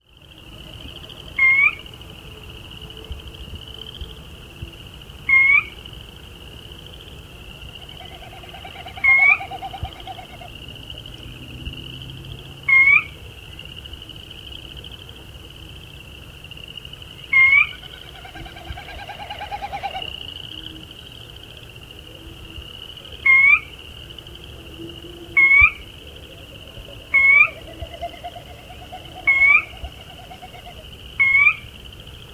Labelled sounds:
Sora (Porzana carolina)
- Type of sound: call
- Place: Mendon, Cache County, Utah, United States
- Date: 2010-05-24 22:09
- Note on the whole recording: Same original track as XC72970